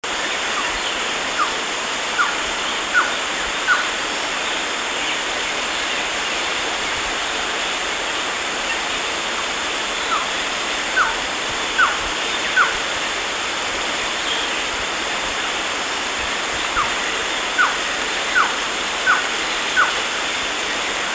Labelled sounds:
Malabar Trogon (Harpactes fasciatus)
- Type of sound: song
- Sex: male
- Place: Sinharaja Rain forest, Waddagala, Kalawana (near Weddagala), Ratnapura, Sabaragamuwa Province, Sri Lanka
- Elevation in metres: 300
- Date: 2007-03-08 09:30
- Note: One in middle storey below entrance gate